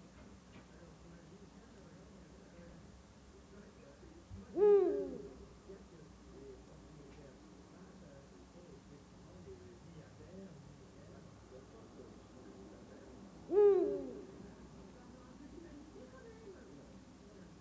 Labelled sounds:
Eurasian Eagle-Owl (Bubo bubo)
- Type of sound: song